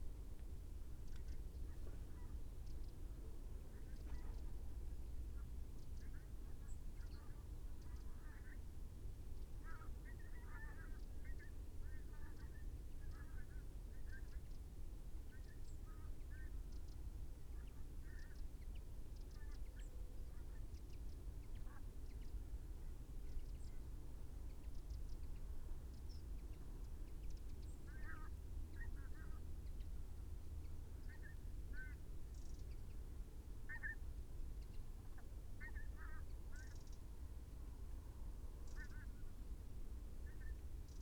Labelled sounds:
Pink-footed Goose (Anser brachyrhynchus)
- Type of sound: call, flight call, wing beats
- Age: adult
- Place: Ryedale District, (near West Lutton), North Yorkshire, England, United Kingdom
- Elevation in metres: 90
- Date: 2019-11-18 07:51
- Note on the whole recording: Pink-footed geese call ... not filtered ... parabolic ... background noise ... birds heading north-west ... whiffle turn right ... all falling ... immediately gain height ... continue overhead back on north-west track ... magic